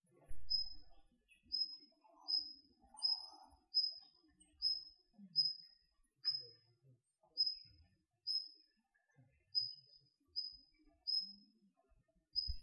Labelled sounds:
Daurian Redstart (Phoenicurus auroreus)
- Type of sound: call
- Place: Bao Shan Shi, Yun Nan Sheng, China
- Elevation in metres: 1800
- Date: 2023-01-29 14:18